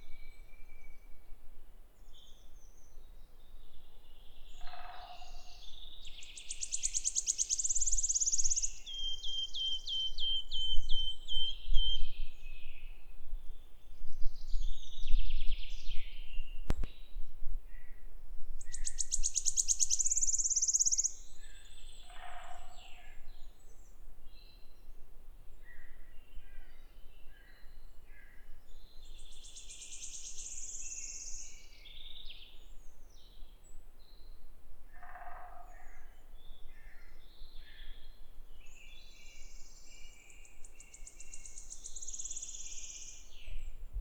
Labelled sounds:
Wood Warbler (Phylloscopus sibilatrix)
- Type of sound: song